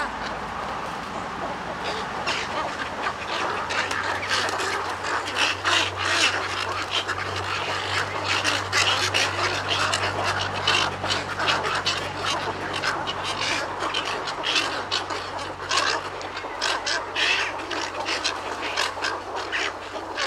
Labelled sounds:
Western Cattle Egret (Bubulcus ibis)